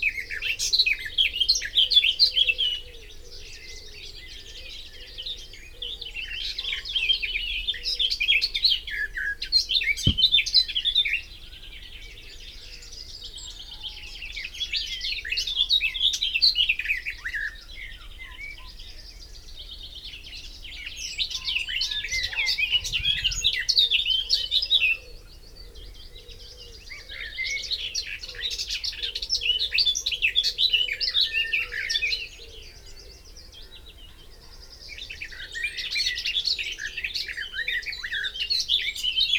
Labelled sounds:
Garden Warbler (Sylvia borin)
- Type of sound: song